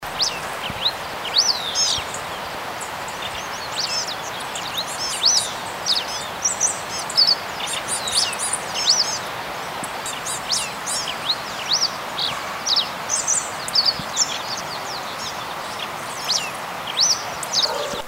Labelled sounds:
Black-and-chestnut Warbling Finch (Poospiza whitii)
- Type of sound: song
- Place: Los Molinas, Grande River, Jujuy, Argentina
- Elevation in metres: 1200
- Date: 2009-03-09